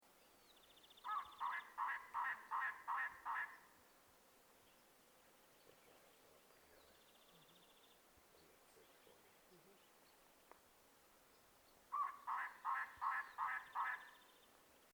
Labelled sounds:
Elegant Trogon (Trogon elegans)
- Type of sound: song
- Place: Huachuca Canyon, Ft Huachuca, Arizona, United States
- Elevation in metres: 1700
- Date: 2015-04-04 07:30
- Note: Natural vocalizations from a male. Recording not modified